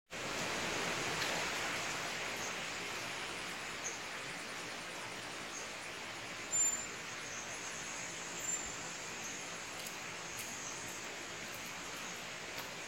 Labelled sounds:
Turquoise Cotinga (Cotinga ridgwayi)
- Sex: male
- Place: Esquipulas, Quepos. Puntarenas, Costa Rica
- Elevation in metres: 260
- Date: 2018-10-06 10:30